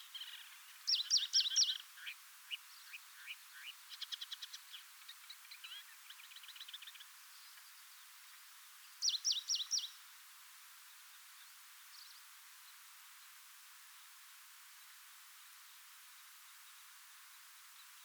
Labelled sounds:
Dusky Warbler (Phylloscopus fuscatus)
- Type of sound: song